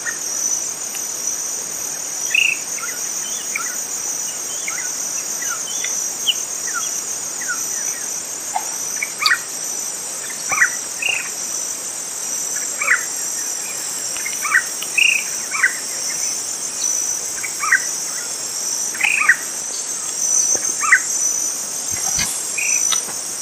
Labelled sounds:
Short-crested Flycatcher (Myiarchus ferox)